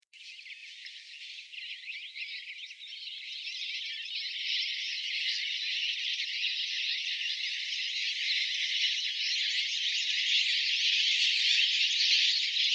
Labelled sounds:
Twite (Linaria flavirostris)